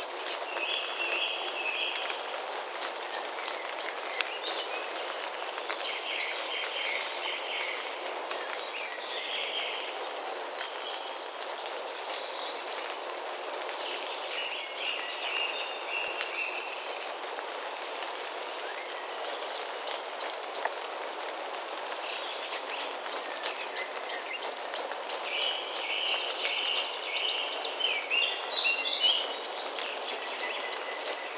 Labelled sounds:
Great Tit (Parus major)
- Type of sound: song